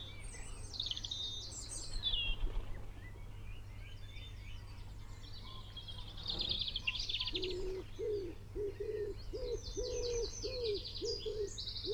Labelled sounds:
European Robin (Erithacus rubecula)
- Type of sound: song